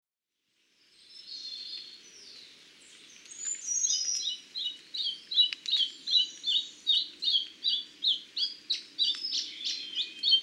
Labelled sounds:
Mountain Thrush (Turdus plebejus)
- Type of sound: song
- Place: Mirador de Quetzales, km70 Cerro de la Muerte, San José, Costa Rica
- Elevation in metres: 2750
- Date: 2010-03-17 17:40
- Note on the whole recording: (Background: Black-billed Nightingale Thrush)